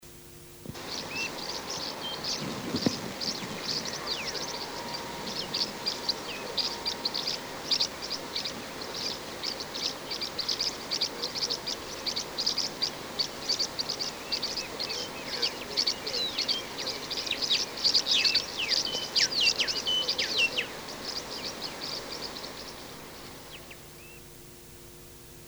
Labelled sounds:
Pacific Parrotlet (Forpus coelestis)
- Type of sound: call
- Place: Lambayeque: near Puerto Etén, Peru
- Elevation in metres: 10
- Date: 1983-08-28